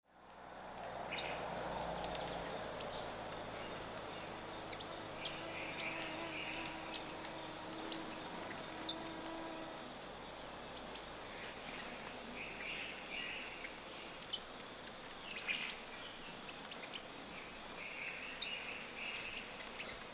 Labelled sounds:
Half-collared Sparrow (Arremon semitorquatus)
- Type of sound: canto
- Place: Pindobas IV, Conceicao do Castelo-ES, Espírito Santo, Brazil
- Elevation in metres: 1060
- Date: 2017-10-18 15:45